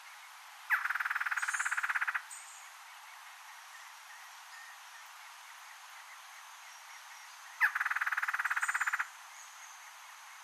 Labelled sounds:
Uniform Antshrike (Thamnophilus unicolor)
- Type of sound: alarm call
- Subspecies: unicolor
- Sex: male
- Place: Un Poco del Choco, Pichincha, Ecuador
- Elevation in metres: 1700
- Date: 2014-11-26 11:30
- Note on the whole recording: after playback of its own song